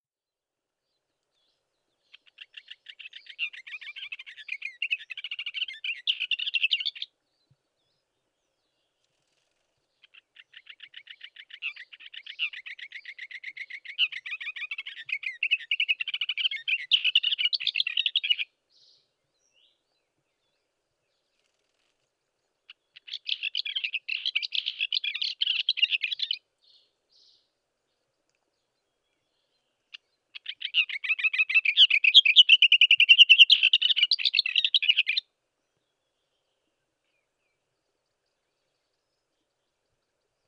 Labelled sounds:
Booted Warbler (Iduna caligata)
- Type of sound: song
- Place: Kvarkush Mountain, Russian Federation
- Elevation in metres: 900
- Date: 2018-07-04 02:30